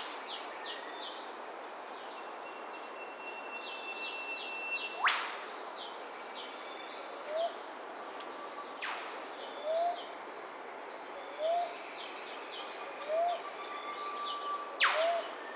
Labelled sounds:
Brown Cuckoo-Dove (Macropygia phasianella)
- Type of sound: call